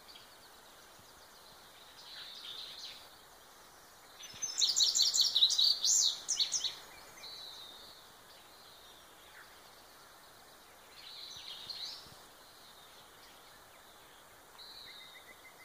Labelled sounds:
Indigo Bunting (Passerina cyanea)
- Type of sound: song